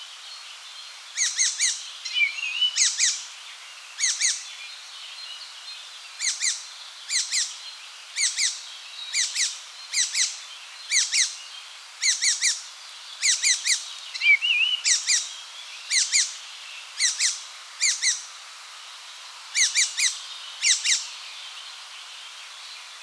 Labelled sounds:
Icterine Warbler (Hippolais icterina)
- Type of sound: imitation, song
- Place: Landkreis Vorpommern-Greifswald (near Greifswald), Mecklenburg-Vorpommern, Germany
- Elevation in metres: 20
- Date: 2021-06-06 08:00
- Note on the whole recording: Bird sat in an oak, about 8m over ground; same bird as in XC655047 and XC655250; some wind noise; Tascam DR-100 MKiii + 40cm parabola; wav: 48kHz 24bit; 1m17s; mp3: 320kHz, HP 1000Hz 24dB; 1m17s